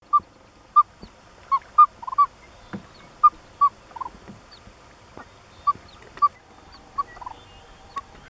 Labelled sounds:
Pied-billed Grebe (Podilymbus podiceps)
- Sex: female, male
- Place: El Tránsito, San Miguel, El Salvador
- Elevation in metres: 30
- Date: 2014-05-09 09:00
- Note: Área Natural Protegida Laguna El Jocotal. Grabación de video con cámara canon power shot SX50 HS. Se utilizo el programa Audacity 2.0.4 no se utilizo ningún efecto, finalmente se convirtió a mp3. Pareja de Podilymbus podiceps haciendo llamados de alerta a 3 pollos mientras se desplazaban en la laguna, siendo los llamados del macho mas fuertes y la hembra guardaba los pollos en su costado. Vegetación sumergida Hidrilla verticillata, vegetación flotante y emergente